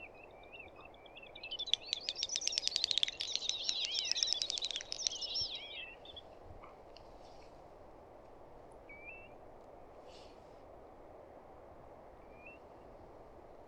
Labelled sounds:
Great Snipe (Gallinago media)
- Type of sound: song